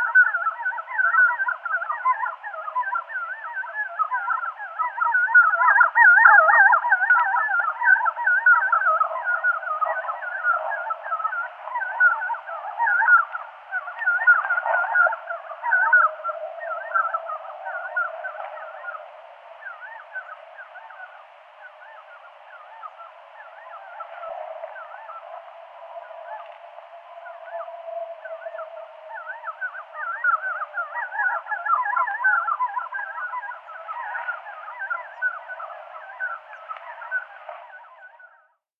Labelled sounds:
Puna Tinamou (Tinamotis pentlandii)
- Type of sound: song